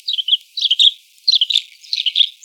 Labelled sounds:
Long-billed Crombec (Sylvietta rufescens)
- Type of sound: call
- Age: adult
- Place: Maquassi Hills Local Municipality, Southern DC, North West, South Africa
- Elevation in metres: 1400
- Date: 2020-01-18 07:00
- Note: High wind affected the recording